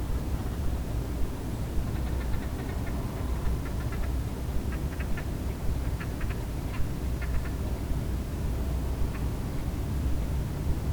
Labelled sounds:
Mallard (Anas platyrhynchos)
- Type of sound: flight call, nocturnal flight call
- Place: Tarnos, Landes, Nouvelle-Aquitaine, France
- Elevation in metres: 40
- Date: 2019-04-02 02:30
- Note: No filters